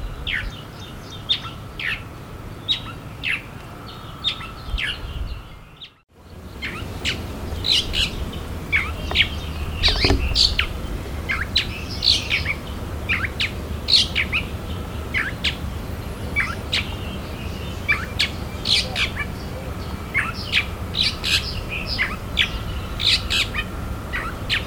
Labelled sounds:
San Cristobal Mockingbird (Mimus melanotis)
- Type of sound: song